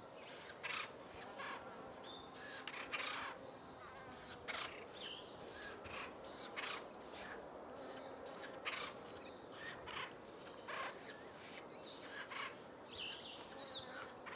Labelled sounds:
Acorn Woodpecker (Melanerpes formicivorus)